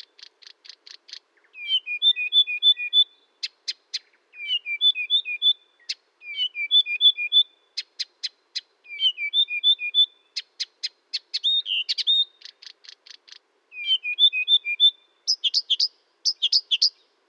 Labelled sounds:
Blyth's Reed Warbler (Acrocephalus dumetorum)
- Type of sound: song